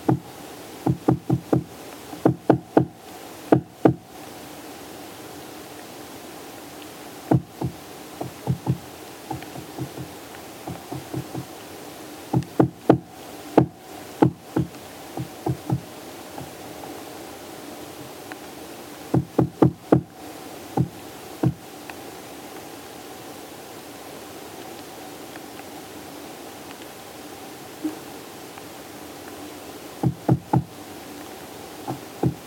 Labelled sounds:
Black Woodpecker (Dryocopus martius)
- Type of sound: drumming